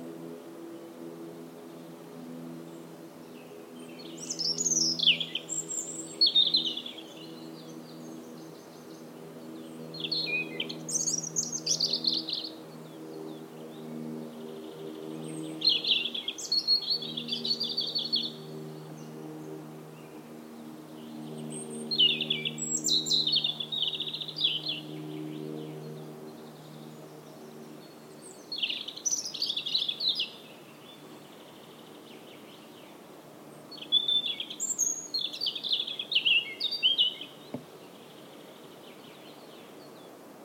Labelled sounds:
European Robin (Erithacus rubecula)
- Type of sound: song